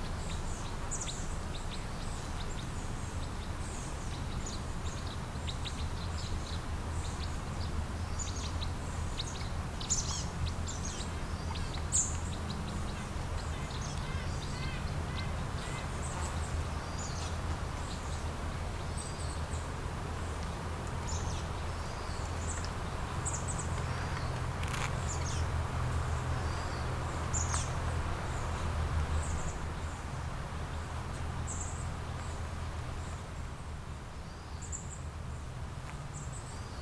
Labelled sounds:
Chestnut-backed Chickadee (Poecile rufescens)
- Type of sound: call